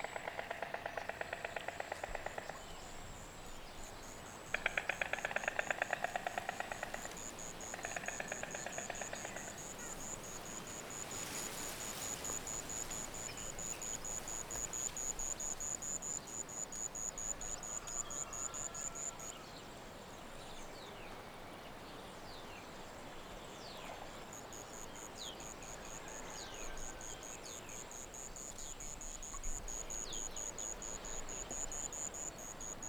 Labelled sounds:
Reed Cricket (Natula averni)
- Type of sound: calling song